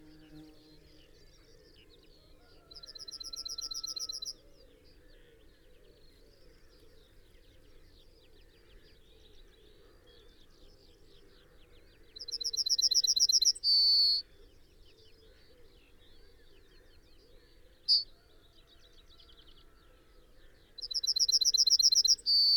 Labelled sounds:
Yellowhammer (Emberiza citrinella)
- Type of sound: call, song
- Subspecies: citrinella
- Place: Ryedale District, (near Helperthorpe), North Yorkshire, England, United Kingdom
- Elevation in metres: 90
- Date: 2019-06-02 05:39
- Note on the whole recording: Yellowhammer song ... call ... not filtered ... parabolic ... background noise